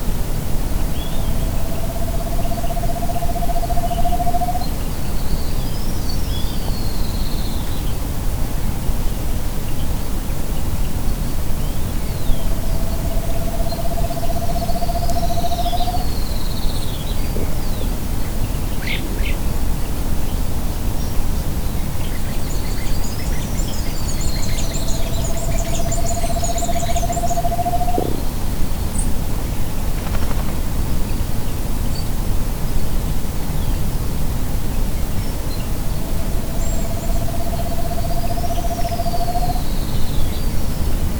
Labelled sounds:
Undulated Antpitta (Grallaria squamigera)
- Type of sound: song